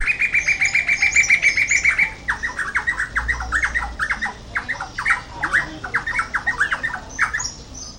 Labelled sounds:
Bicolored Wren (Campylorhynchus griseus)
- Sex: male
- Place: Chivacoa, Urachiche, Yaracuy, Venezuela
- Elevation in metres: 300
- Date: 2015-08-01 06:30
- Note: no se acortaron los intervalos entre vocalizaciones, dosel, adulto, dia lluvioso